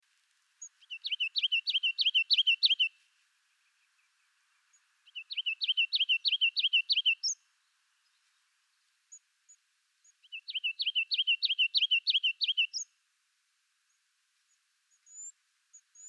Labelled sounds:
Ruby-crowned Kinglet (Corthylio calendula)
- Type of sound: song
- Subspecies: calendula
- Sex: male
- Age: adult
- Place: Hannagan Meadow region, Greenlee County, Arizona, United States
- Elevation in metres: 2700
- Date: 2019-05-30 09:39
- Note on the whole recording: singing with its crown spread the whole time, first from an exposed perch on a 12 m dead conifer, then while foraging, briefly with its mate nearby; rather strange song to me, with typical mid-part of song generally lacking, some of the high notes not familiar to me, and so forth